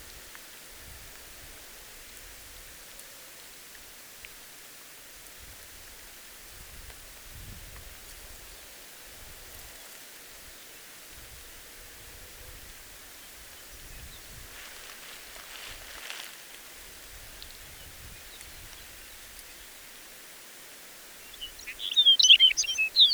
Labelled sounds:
Lapland Longspur (Calcarius lapponicus)
- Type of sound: song